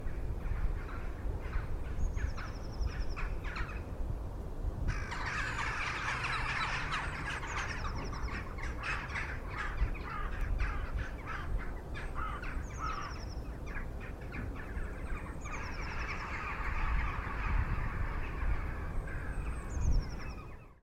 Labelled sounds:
Western Jackdaw (Coloeus monedula)
- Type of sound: call, flight call
- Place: Brederolaan, Eindhoven, Noord-Brabant, Netherlands
- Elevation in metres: 20
- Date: 2023-01-28 08:00